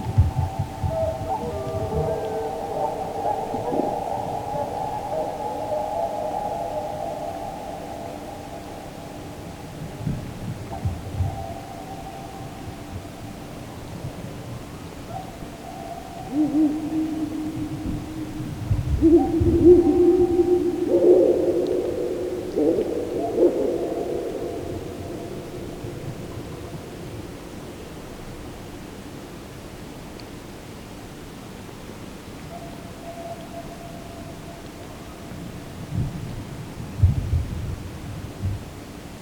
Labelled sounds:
Ural Owl (Strix uralensis)
- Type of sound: song